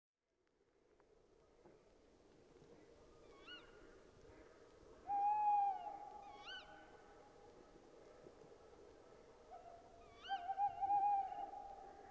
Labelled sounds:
Tawny Owl (Strix aluco)
- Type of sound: call, song
- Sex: female, male
- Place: Ryholm, Västergötland, Sweden
- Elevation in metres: 90
- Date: 2016-04-01 21:06